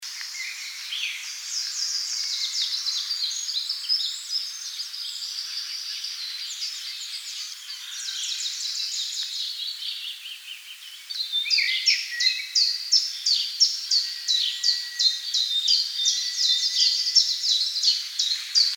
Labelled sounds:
Greenish Warbler (Phylloscopus trochiloides)
- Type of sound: song
- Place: Hel, Powiat pucki, Pomorskie, Poland
- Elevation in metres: 10
- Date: 2020-06-04 05:25
- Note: Boisko Orlik przy ul. Steyera, dwa śpiewające ptaki